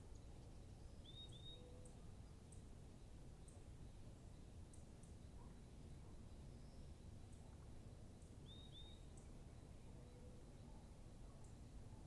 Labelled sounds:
Trinidad Euphonia (Euphonia trinitatis)
- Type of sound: song
- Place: Trinidad, Tunapuna/Piarco Regional Corporation, Trinidad & Tobago
- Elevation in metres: 260
- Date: 2020-10-24 17:00